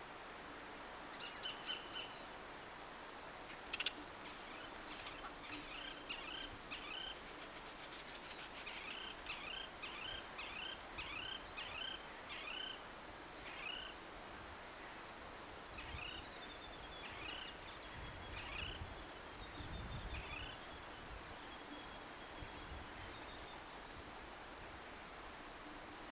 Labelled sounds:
Sacred Kingfisher (Todiramphus sanctus)
- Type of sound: call